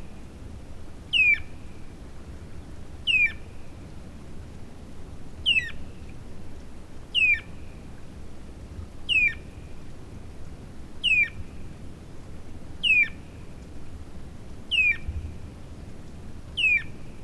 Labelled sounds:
Tawny Antpitta (Grallaria quitensis)
- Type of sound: song